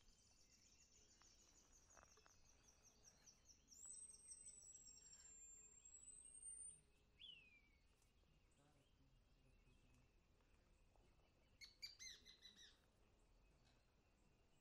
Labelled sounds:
Rusty-headed Spinetail (Synallaxis fuscorufa)
- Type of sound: song